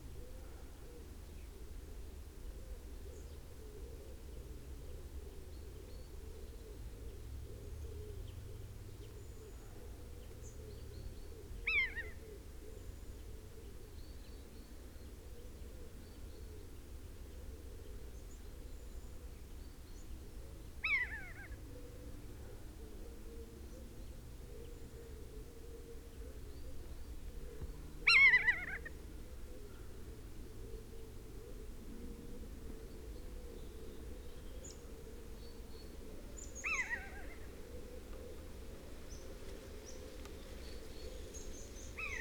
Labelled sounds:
Common Buzzard (Buteo buteo)